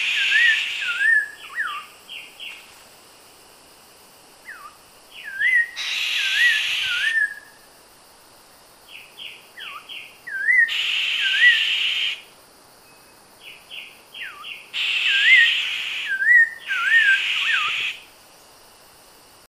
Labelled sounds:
Chestnut-hooded Laughingthrush (Pterorhinus treacheri)
- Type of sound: song